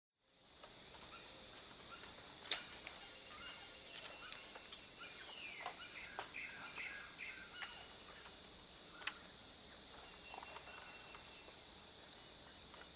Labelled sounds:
Louisiana Waterthrush (Parkesia motacilla)
- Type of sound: call, song
- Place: Little Big Econ SF - Brumley Rd. Trailhead, Seminole County, Florida, United States
- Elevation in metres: 10
- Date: 2017-03-02 06:41
- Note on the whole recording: poorly seen, early migrant